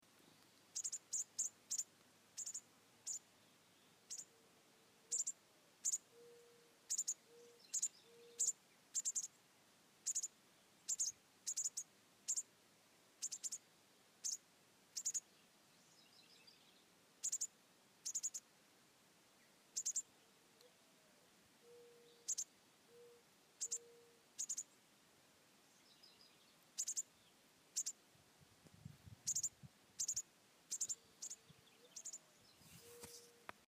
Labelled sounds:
American Bushtit (Psaltriparus minimus)
- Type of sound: call
- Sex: male
- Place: Yerington, Lyon County, Nevada, United States
- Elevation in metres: 1400
- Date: 2015-06-30 10:00
- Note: The bird was calling and foraging from a shrub about 5ft in front of me